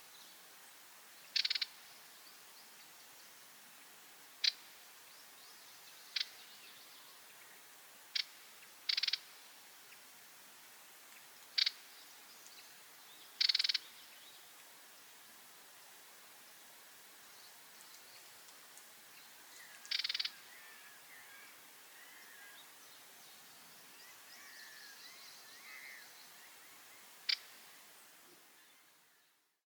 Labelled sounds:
Manchurian Bush Warbler (Horornis canturians)
- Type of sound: call
- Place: Laoyugou, Beijing, Beijing Shi, China
- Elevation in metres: 1100
- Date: 2019-08-10 08:00